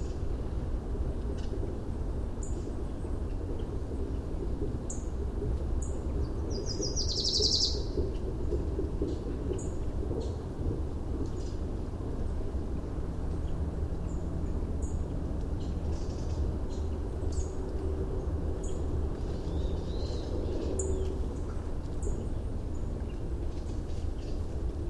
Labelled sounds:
Slate-throated Whitestart (Myioborus miniatus)